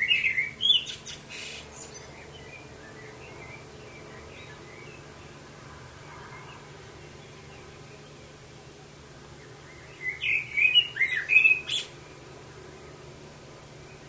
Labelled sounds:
Common Blackbird (Turdus merula)
- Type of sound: song